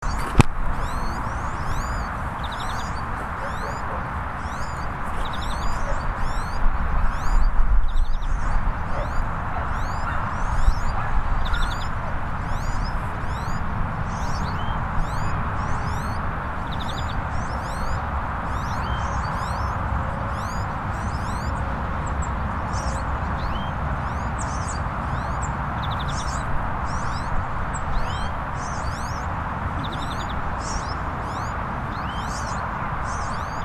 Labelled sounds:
European Serin (Serinus serinus)
- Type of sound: call
- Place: parque amate, sevilla, andalucía, Spain
- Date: 2014-01-31
- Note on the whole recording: Rare type call of a pair. ¿Could be a reaction to Chloris Chloris? Near night. Urban park with much great trees but a bit bush. Llamadas de una pareja de verdecillos casi de noche. ¿Podría ser tal vez esta llamada atípica una reacción de alarma a causa del verderón que canta a su lado? Parque urbano con muchos y grandes árboles pero muy pocos arbustos